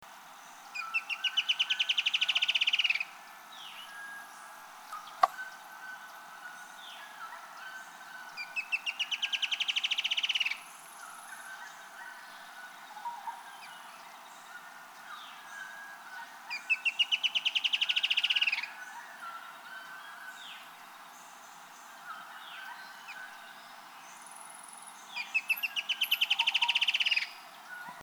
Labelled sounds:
Pygmy Antwren (Myrmotherula brachyura)
- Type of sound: song
- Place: Purus River, Boca do Acre, State of Amazonas, Brazil
- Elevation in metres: 150
- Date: 2017-07-19 07:30
- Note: FCF02241 - Fonoteca Casa da Floresta